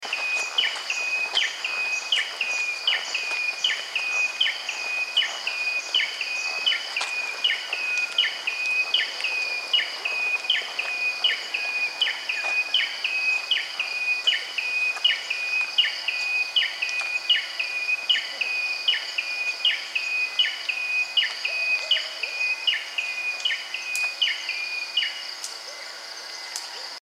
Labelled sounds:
Rufous-tailed Tailorbird (Orthotomus sericeus)
- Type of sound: song
- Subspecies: sericeus
- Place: Palawan, forest near Sabang, Philippines
- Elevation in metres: 100
- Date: 2010-04-22